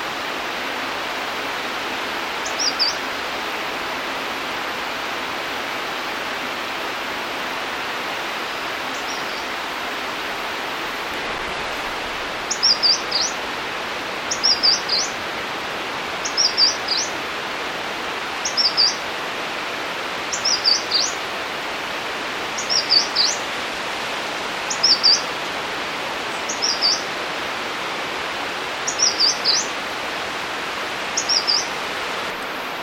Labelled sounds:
Blyth's Leaf Warbler (Phylloscopus reguloides)
- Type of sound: song